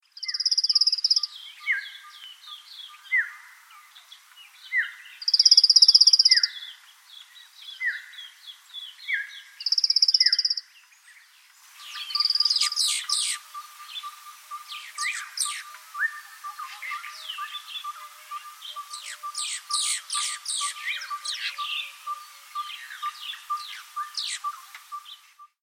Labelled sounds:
Black Cuckooshrike (Campephaga flava)
- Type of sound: call
- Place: Shaw Park, Bathurst District, Eastern Cape, South Africa
- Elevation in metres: 70
- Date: 2017-01-14 06:26
- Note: Two recordings, recorded minutes apart at the same locality. Male and female interacting, the male giving the insect-like trill and the female giving the somewhat softer churring sound